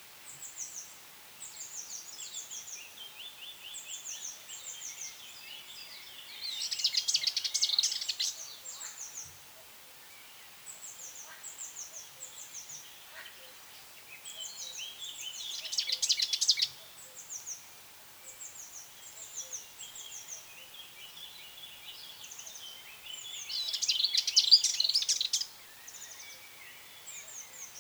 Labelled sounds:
Subalpine Warbler (Sylvia cantillans)
- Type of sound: song